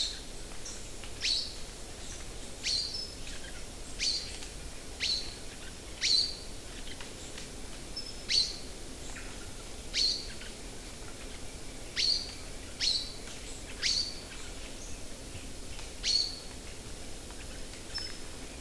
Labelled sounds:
Restinga Tyrannulet (Phylloscartes kronei)
- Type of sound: call